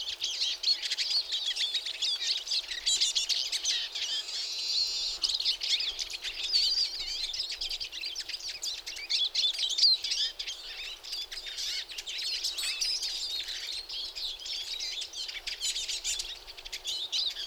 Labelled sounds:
Eurasian Siskin (Spinus spinus)